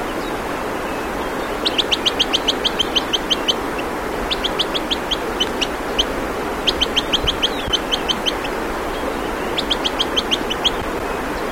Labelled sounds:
White-throated Tyrannulet (Mecocerculus leucophrys)
- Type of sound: call